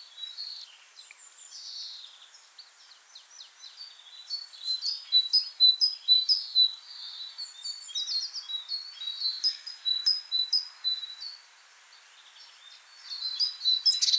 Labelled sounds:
Great Tit (Parus major)